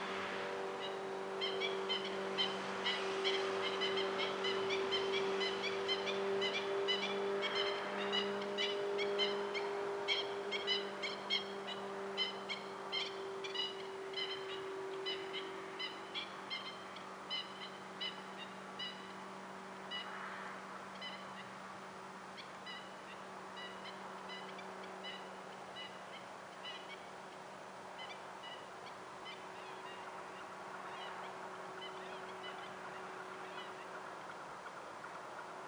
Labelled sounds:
Black-winged Stilt (Himantopus himantopus)
- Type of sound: nocturnal flight call
- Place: Premià de Mar, Spain
- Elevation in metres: 0
- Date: 2023-07-03 04:00